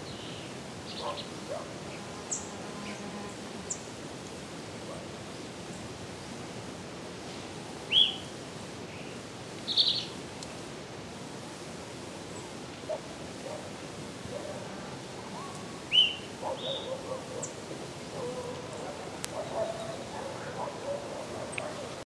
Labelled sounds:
Sierran Elaenia (Elaenia pallatangae)
- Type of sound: burred call